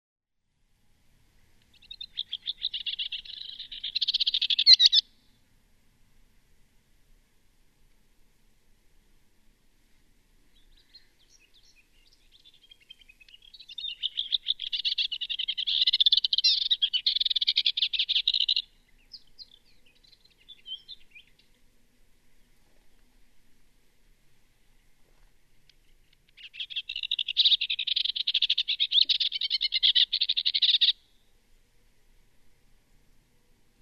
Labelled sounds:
Sykes's Warbler (Iduna rama)
- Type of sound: song
- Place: Zheltorangy, Kazakhstan
- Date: 2023-05-25 14:00